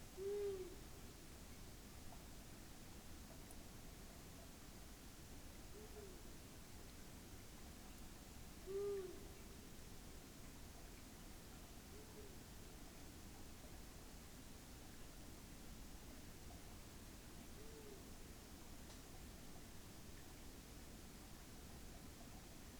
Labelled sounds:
Long-eared Owl (Asio otus)